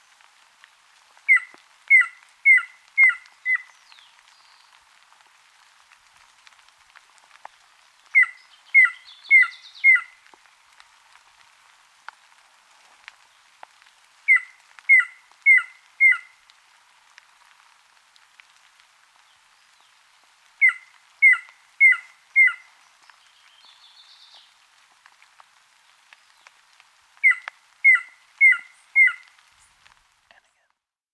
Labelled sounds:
Cajamarca Antpitta (Grallaria cajamarcae)
- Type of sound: song